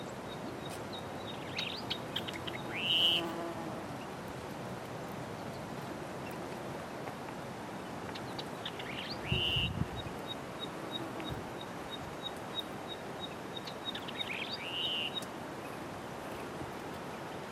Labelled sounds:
African Yellow Warbler (Iduna natalensis)
- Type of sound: song
- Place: Bizana (near Mpandinini), Transkei District, Eastern Cape, South Africa
- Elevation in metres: 340
- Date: 2018-11-09 10:30